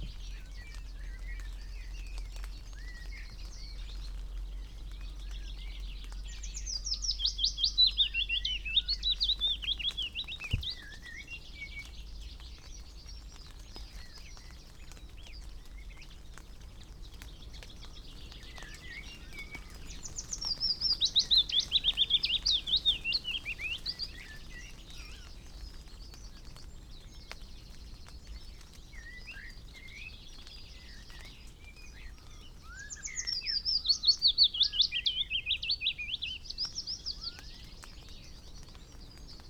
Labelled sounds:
Willow Warbler (Phylloscopus trochilus)
- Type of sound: song